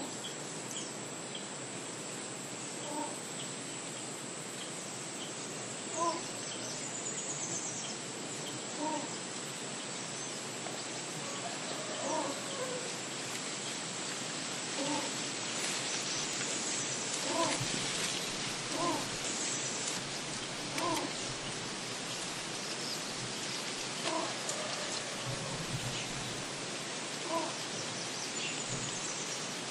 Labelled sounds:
Least Bittern (Ixobrychus exilis)
- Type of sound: song